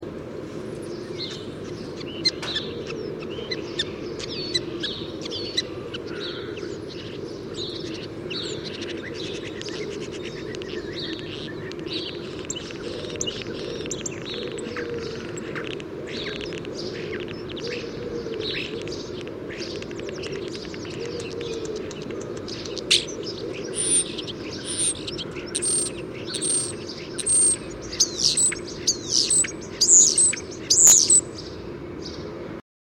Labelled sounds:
Common Starling (Sturnus vulgaris)
- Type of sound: song
- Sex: female, male
- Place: Villeurbanne, Rhône, Auvergne-Rhône-Alpes, France
- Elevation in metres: 170
- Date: 2020-03-29 07:00
- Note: Couple entrain de niché